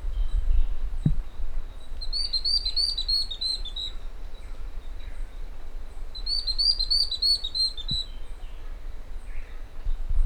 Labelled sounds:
White-bibbed Antbird (Myrmoderus loricatus)
- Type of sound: song